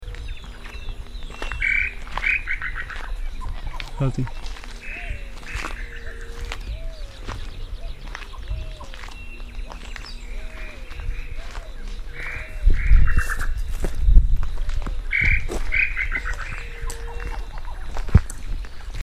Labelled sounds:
Tataupa Tinamou (Crypturellus tataupa)
- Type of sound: song
- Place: Juan Guerra, San Martin, Peru
- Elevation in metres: 350
- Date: 2006-09-27 07:30
- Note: Sorry for my presence, couldn't cut it out!